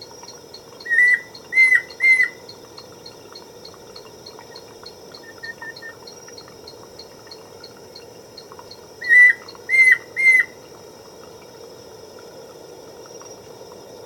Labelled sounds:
White-bellied Antpitta (Grallaria hypoleuca)